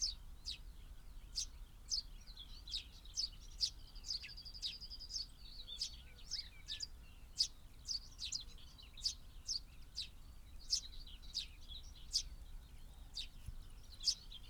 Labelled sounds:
Common Whitethroat (Curruca communis)
- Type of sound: song